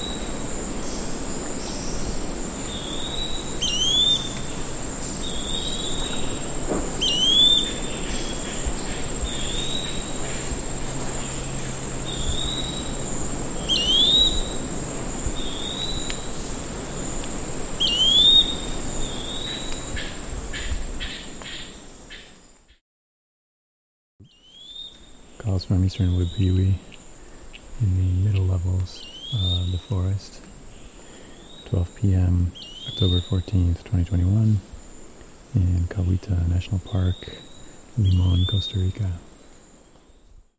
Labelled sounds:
Eastern Wood Pewee (Contopus virens)
- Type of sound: call